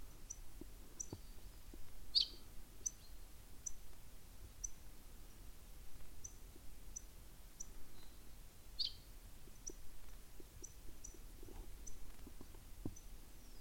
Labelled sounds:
Scarlet-tufted Sunbird (Nectarinia johnstoni)
- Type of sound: call
- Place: Nkanda, Wilaya ya Kisoro, Mkoa wa Magharibi, Uganda
- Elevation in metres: 3400
- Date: 2005-11-19 12:10
- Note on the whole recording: About two seconds were cut out at 37 seconds. The recording was taken on the rim of the Gahinga Volcano crater, in the afro-alpine vegetation zone. I saw Scarlet-tufted Sunbirds, but we were in a cloud and I did not see if it was the Scarlet-tufted Sunbird calling. The only other songbird in this area was Streaky Seedeater. Compared with the other recordings on Xenocanto by this species, I believe it was indeed the Scarlet-tufted Sunbirds making the calls